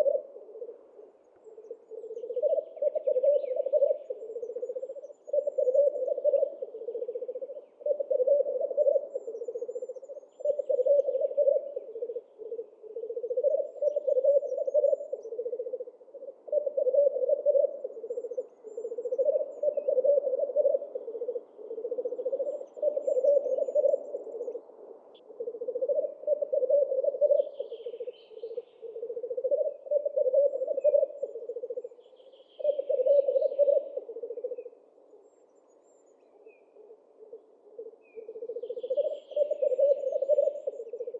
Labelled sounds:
Black Grouse (Lyrurus tetrix)
- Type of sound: display lekking